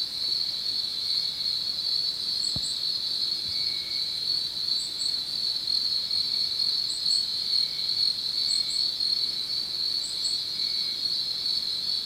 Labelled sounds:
West Peruvian Screech Owl (Megascops roboratus)
- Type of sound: song